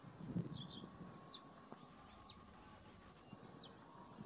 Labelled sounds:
Yemen Serin (Crithagra menachensis)
- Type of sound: call
- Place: Al Habala, Ohd Rofida, Aseer Province, Saudi Arabia
- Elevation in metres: 2400
- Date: 2020-07-11 08:30